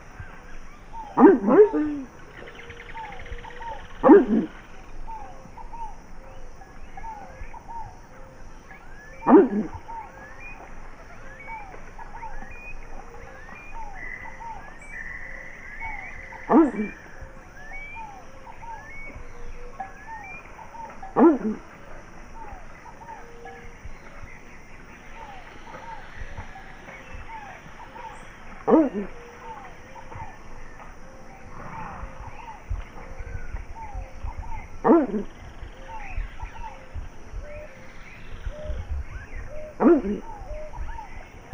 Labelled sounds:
Horned Screamer (Anhima cornuta)
- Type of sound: canto